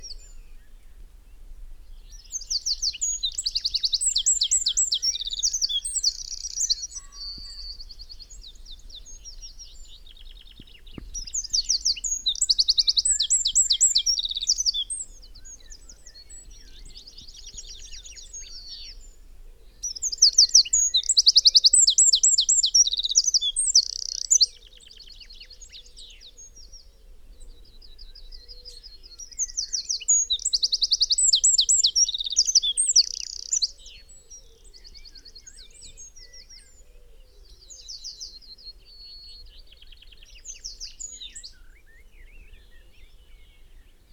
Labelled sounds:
Eurasian Wren (Troglodytes troglodytes)
- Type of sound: song
- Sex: male
- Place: Ryedale District (near Helperthorpe), North Yorkshire, England, United Kingdom
- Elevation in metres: 80
- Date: 2012-06-24 07:25